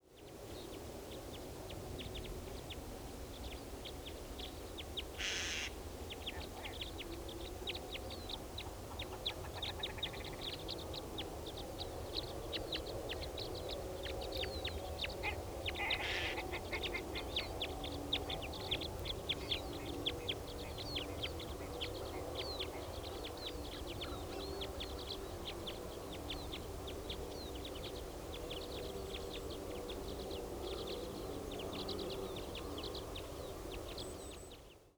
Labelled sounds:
Red Crossbill (Loxia curvirostra)
- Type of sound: flight call
- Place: Harden Quarries, Penistone, South Yorkshire, England, United Kingdom
- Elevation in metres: 400
- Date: 2023-10-12 10:20